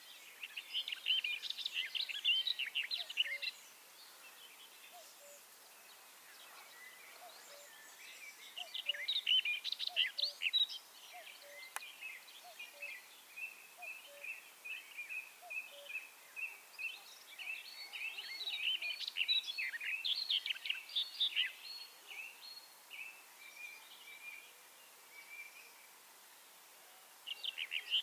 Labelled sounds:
Barred Warbler (Curruca nisoria)
- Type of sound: song